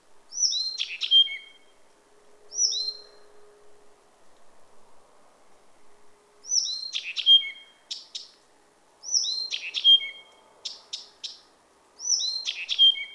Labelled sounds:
Blyth's Reed Warbler (Acrocephalus dumetorum)